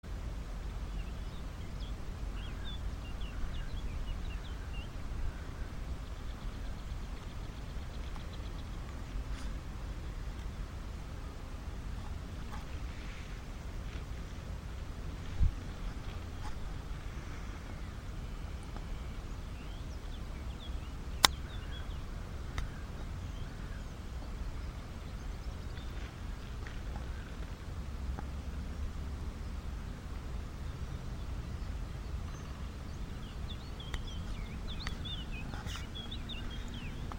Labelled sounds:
Eurasian Blackcap (Sylvia atricapilla)
- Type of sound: song
- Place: Benevento, Provincia di Benevento, Campania, Italy
- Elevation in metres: 120
- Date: 2016-03-30 09:00
- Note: Registration made in the industrial zone of the city, near the river, in a bend of the river where there are usually grazing sheeps. On the registration you can hear a song and maybe a Dendrocopos species. Thanks in advance for the help